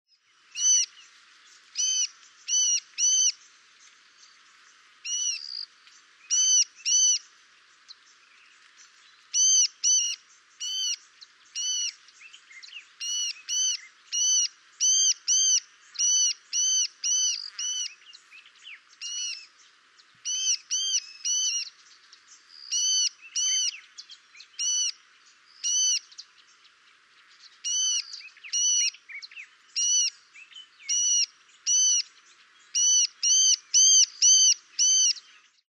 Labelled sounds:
Tawny-flanked Prinia (Prinia subflava)
- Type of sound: call
- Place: Zaagkuildrift road to Kgomo-Kgomo, Gauteng, South Africa
- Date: 2013-02-02 12:00